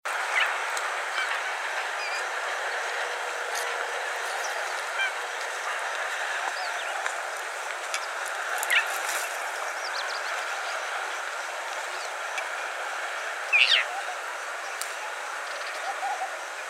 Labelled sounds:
Rufous-tailed Lark (Ammomanes phoenicura)
- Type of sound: call
- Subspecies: phoenicura
- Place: Vena Reservoir, Rohana, Nagpur, Maharashtra, India
- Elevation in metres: 340
- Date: 2014-01-25 17:17